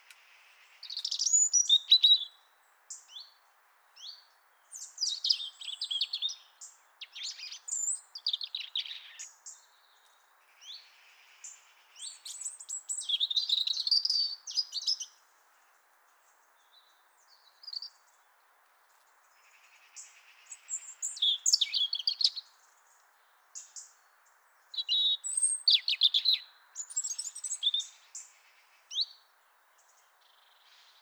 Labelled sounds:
European Robin (Erithacus rubecula)
- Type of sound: song